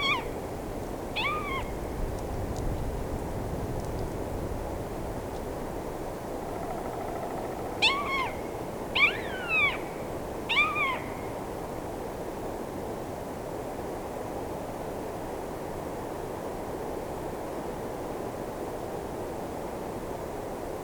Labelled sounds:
Siberian Jay (Perisoreus infaustus)